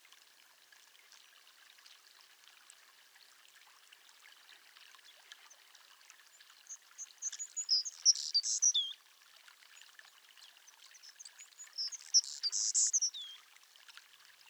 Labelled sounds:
Savannah Sparrow (Passerculus sandwichensis)
- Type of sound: song